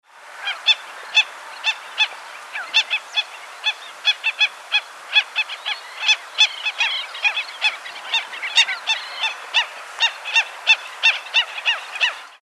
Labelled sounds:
Black-necked Stilt (Himantopus mexicanus)
- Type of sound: song
- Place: Lampa, Region Metropolitana, Chile
- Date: 1999-11-19